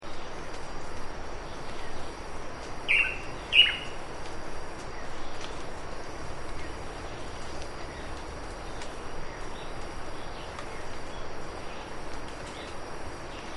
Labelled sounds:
Blue Manakin (Chiroxiphia caudata)
- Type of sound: song
- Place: Reserva Ecológica de Guapi Açu (REGUA), RJ, Brazil
- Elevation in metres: 30
- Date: 2011-11-16 09:15
- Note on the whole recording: Extended cut of same bird as in XC131103. Natural song from a bird in less disturbed area, near a broad, buttressed tree by the trail. Short break toward the end of the cut was about 30 seconds. Recorded along the "Green trail" which is away from the main lodge grounds and wetlands and heads into the higher hills in the reserve